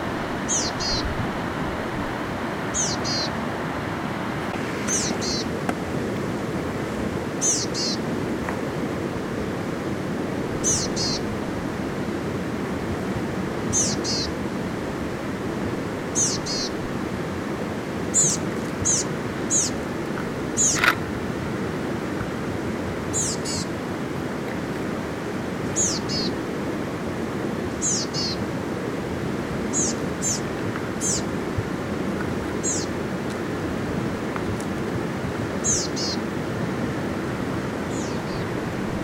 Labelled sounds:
Grey-headed Chickadee (Poecile cinctus)
- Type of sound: begging call